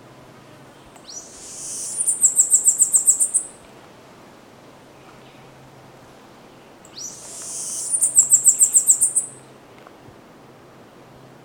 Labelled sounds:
Bananaquit (Coereba flaveola)
- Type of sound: song